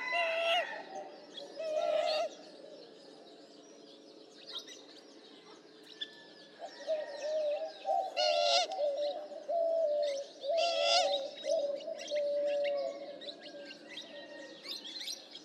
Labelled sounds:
White-winged Dove (Zenaida asiatica)